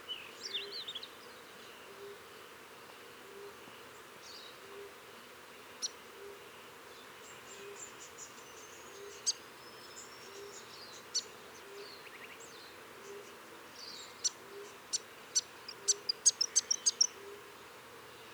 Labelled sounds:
Grey Fantail (Rhipidura albiscapa)
- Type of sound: song